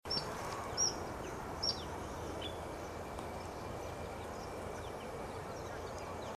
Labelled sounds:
Cinnamon-chested Bee-eater (Merops oreobates)
- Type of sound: call, song
- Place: Golf Club, Kigali, Rwanda
- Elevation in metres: 1400
- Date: 2012-02-16